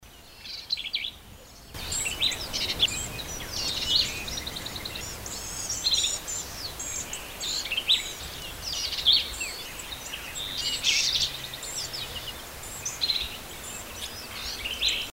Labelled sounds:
Black-capped Vireo (Vireo atricapilla)
- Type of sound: song
- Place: Kerr Wildlife Management Area, Kerr County, Texas, United States
- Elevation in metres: 650
- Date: 2013-06-28 09:00